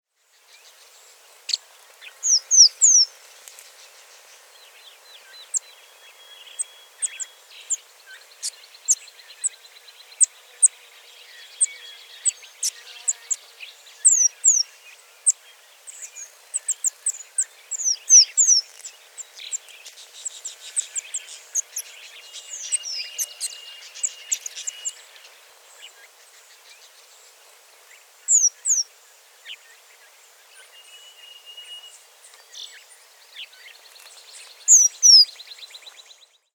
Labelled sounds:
Chestnut-rumped Thornbill (Acanthiza uropygialis)
- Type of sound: call, song
- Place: Peery Lake, Paroo Darling NP, New South Wales, Australia
- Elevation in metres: 80
- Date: 2020-08-30 08:30